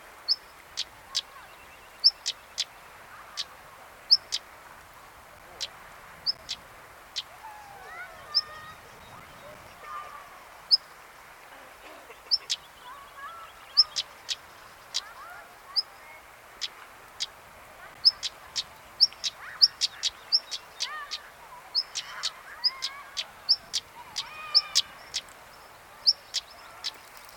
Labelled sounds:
European Stonechat (Saxicola rubicola)
- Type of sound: alarm call, call
- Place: Arrondissement de Calvi (near Corbara), Haute-Corse, Corsica, France
- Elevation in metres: 20
- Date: 2022-10-05 11:50